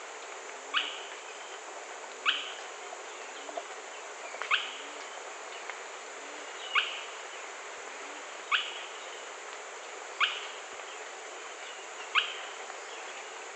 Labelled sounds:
African Goshawk (Accipiter tachiro)
- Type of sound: call, flight call, song
- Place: Wumingu (near Wundanyi), Wundanyi, Taita-Taveta County, Kenya
- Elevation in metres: 1800
- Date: 2022-04-20 08:30
- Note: song/calls given during display flight over dense forest canopy, bird not seen